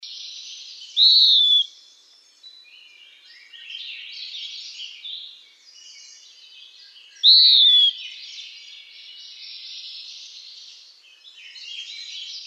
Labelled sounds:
Western Wood Pewee (Contopus sordidulus)
- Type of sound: call
- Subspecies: saturatus
- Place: Tyhee Lake Provincial Park, near Telkwa, British Columbia, Canada
- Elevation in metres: 500
- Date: 2014-06-22 06:16